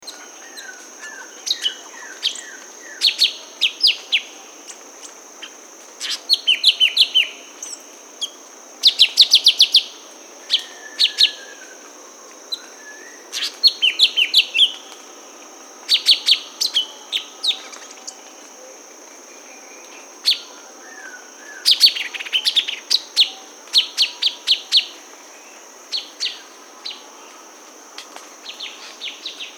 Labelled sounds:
Golden-fronted Leafbird (Chloropsis aurifrons)
- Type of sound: song
- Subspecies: aurifrons
- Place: Digboi Oilfields, Assam, India
- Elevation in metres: 180
- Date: 2013-04-05 07:00
- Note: The harsh rather-drongo like notes (e.g. at 0:06 s) are calls (compare with those on XC116540)